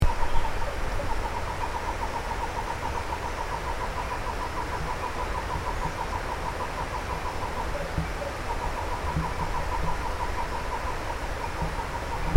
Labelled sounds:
Great Blue Turaco (Corythaeola cristata)
- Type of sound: song
- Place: Lobeke National Park, Headquarters, Mambele, Cameroon
- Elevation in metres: 550
- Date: 2019-03-15 10:00
- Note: Male heard on forest interior near a small waterfall, probably from canopy. Recording distance was 25 meters